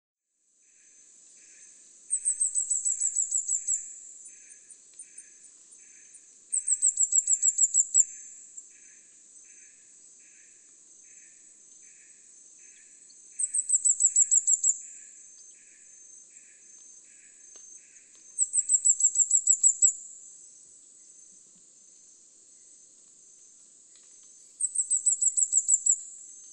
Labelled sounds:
Orange-bellied Flowerpecker (Dicaeum trigonostigma)
- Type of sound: song
- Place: Klias Forest Reserve, Sabah, Borneo, Malaysia
- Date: 2017-02-01 08:00
- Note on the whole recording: Two types